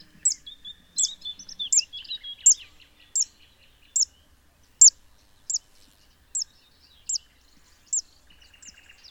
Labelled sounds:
Zitting Cisticola (Cisticola juncidis)
- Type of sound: song
- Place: Gonfreville-l'Orcher, Seine-Maritime, Normandie, France
- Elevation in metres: 10
- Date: 2019-04-22 17:30